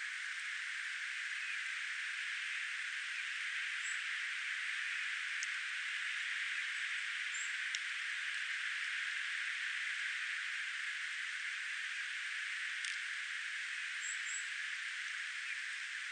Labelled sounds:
Goldcrest (Regulus regulus)
- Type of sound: call